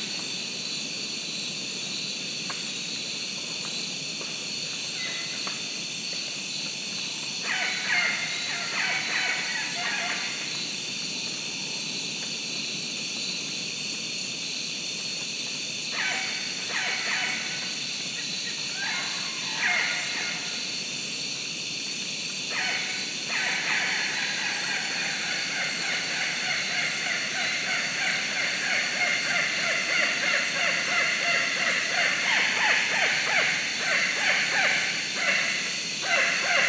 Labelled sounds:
Blue-backed Parrot (Tanygnathus sumatranus)